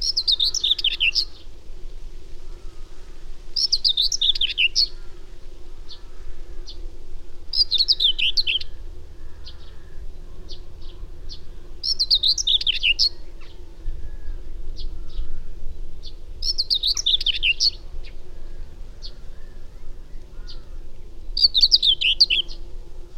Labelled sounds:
Common Whitethroat (Curruca communis)